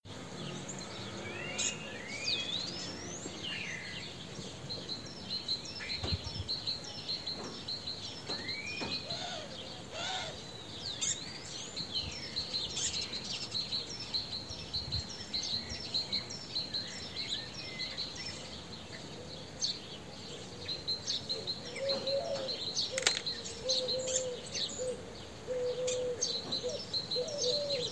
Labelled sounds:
Great Tit (Parus major)
- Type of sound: song, timbre metálico
- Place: Soto del Real, Spain
- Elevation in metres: 950
- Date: 2020-03-13 17:33